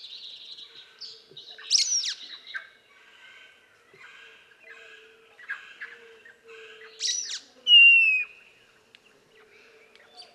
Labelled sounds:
Rufous-backed Thrush (Turdus rufopalliatus)
- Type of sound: call